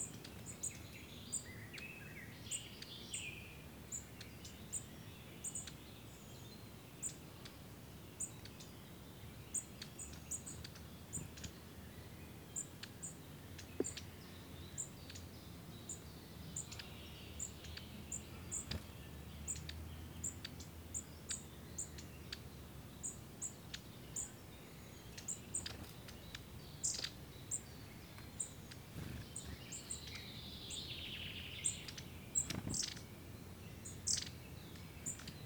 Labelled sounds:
Long-tailed Tit (Aegithalos caudatus)